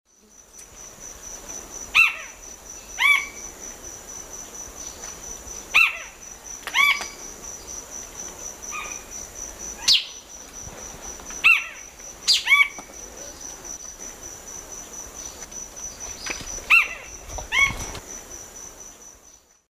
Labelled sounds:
Plain-crowned Spinetail (Synallaxis gujanensis)
- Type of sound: songs
- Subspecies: huallagae
- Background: unidentified (sharp call)
- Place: Loreto: between Iquitos and mouth of Río Napo, Peru
- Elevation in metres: 100